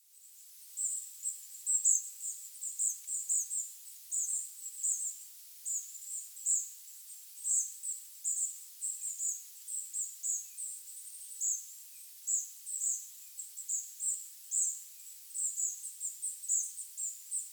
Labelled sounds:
Common Firecrest (Regulus ignicapilla)
- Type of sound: begging call
- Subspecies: ignicapilla
- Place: Le Gralet, Péron, Ain, France
- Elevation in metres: 1150
- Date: 2014-07-27 08:45
- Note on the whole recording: Family group; several young begging for food